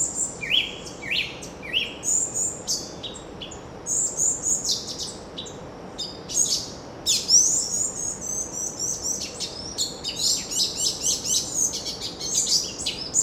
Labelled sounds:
Ochre-breasted Tanager (Chlorothraupis stolzmanni)
- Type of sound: song